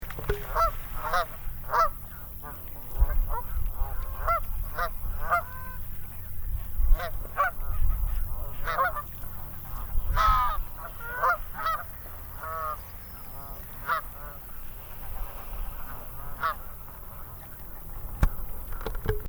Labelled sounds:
Canada Goose (Branta canadensis)
- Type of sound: call
- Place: Great Britain (near Caldecott), Leicestershire, England, United Kingdom
- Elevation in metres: 70
- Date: 2019-07-24 10:00
- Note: Calls from birds on shoreline of reservoir